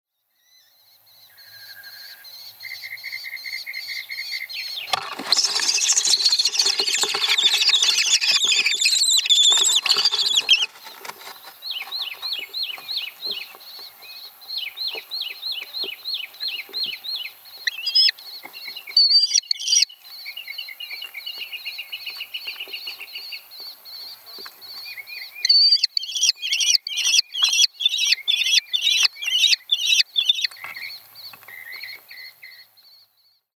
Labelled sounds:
American Kestrel (Falco sparverius)
- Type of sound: begging call
- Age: juvenile
- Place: Ipswich, Essex County, Massachusetts, United States
- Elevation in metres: 8
- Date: 2018-07-01 10:00
- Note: A mic was placed in the side of a nest box (hole drilled in the top corner for the mic). The 5 young Kestrel had been banded a few days prior to this recording. The Kestrel chicks are reacting to the adult male dropping a food item into the nest box with the female calling in the background